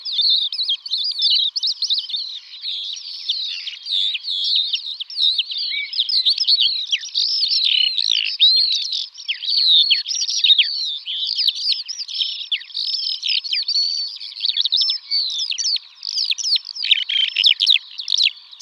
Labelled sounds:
Calandra Lark (Melanocorypha calandra)
- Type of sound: imitation, song
- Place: Campo de Belchite (near Codo), Zaragoza, Aragon, Spain
- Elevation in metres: 260
- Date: 2022-05-18 06:00